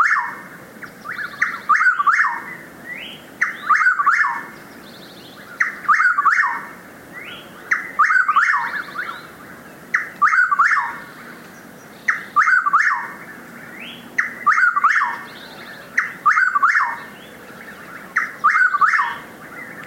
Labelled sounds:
Chuck-will's-widow (Antrostomus carolinensis)
- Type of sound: call